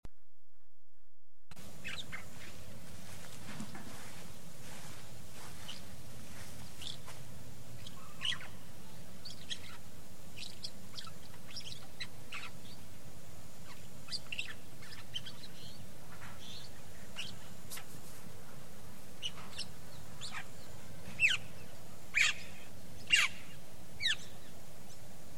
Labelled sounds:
Australasian Figbird (Sphecotheres vieilloti)
- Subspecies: vieilloti
- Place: Burpengary Qld, Australia
- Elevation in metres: 11
- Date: 2011-08-14 07:30